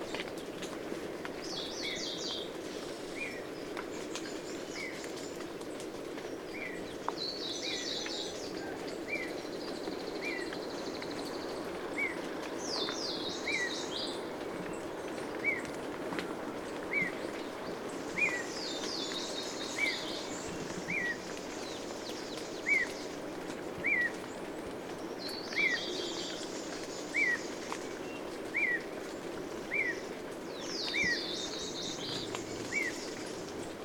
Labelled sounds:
Smoky Bush Tyrant (Myiotheretes fumigatus)
- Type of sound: dawn song